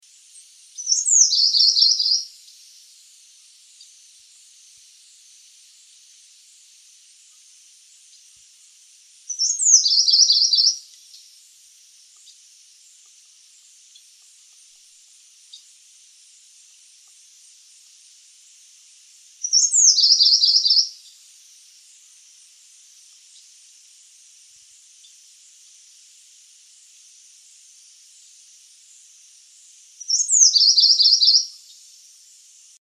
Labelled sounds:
Kloss's Leaf Warbler (Phylloscopus ogilviegranti)
- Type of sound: song
- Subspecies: klossi
- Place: Ho Tuyen Lam, Da Lat, Vietnam
- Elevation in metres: 1400
- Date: 2010-03-09